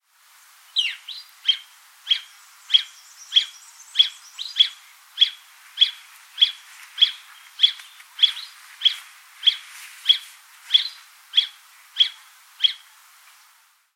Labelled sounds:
Lesser Honeyguide (Indicator minor)
- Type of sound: call
- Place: Port Alfred (near Seafield), Western District, Eastern Cape, South Africa
- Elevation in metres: 20
- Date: 2016-09-03 09:26